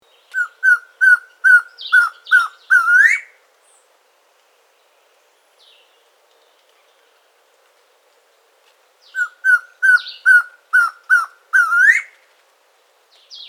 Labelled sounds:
Watkins's Antpitta (Grallaria watkinsi)
- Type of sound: song
- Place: Ayampe, Manabi, Ecuador
- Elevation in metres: 50
- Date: 2008-01-15 16:00